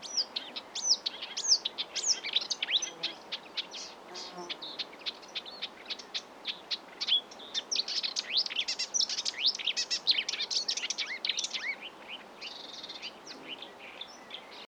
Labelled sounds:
Marsh Warbler (Acrocephalus palustris)
- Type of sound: song